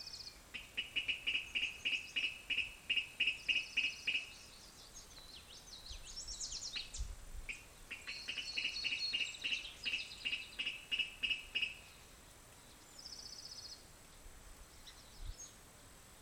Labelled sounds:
Virginia Rail (Rallus limicola)
- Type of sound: call